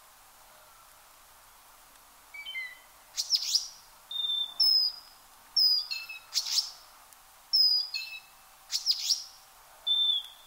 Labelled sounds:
Blyth's Reed Warbler (Acrocephalus dumetorum)